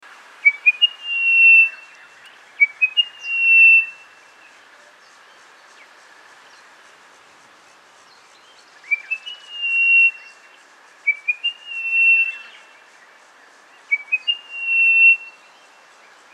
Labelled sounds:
Orange-breasted Bushshrike (Chlorophoneus sulfureopectus)
- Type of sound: song
- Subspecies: similis
- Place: Mkhuze Game Reserve, Kwazulu-Natal, South Africa
- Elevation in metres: 120
- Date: 2019-11-07 09:20